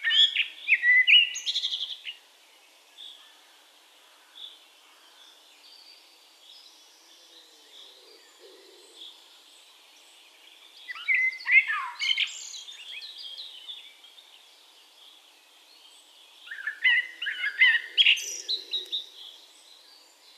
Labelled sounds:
Common Blackbird (Turdus merula)
- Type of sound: song